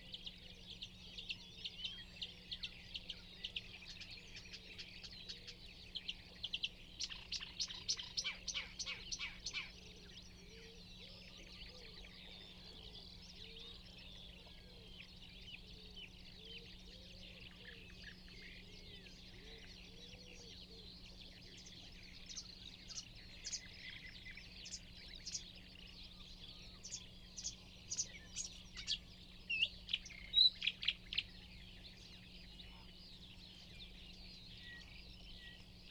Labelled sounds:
Marsh Warbler (Acrocephalus palustris)
- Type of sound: song